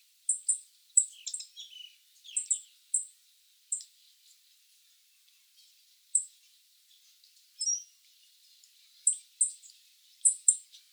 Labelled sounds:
Black-faced Bunting (Emberiza spodocephala)
- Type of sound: call